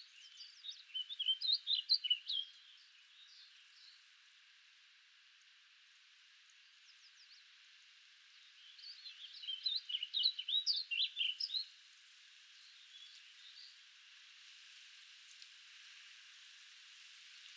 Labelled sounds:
Warbling Vireo (Vireo gilvus)
- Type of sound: song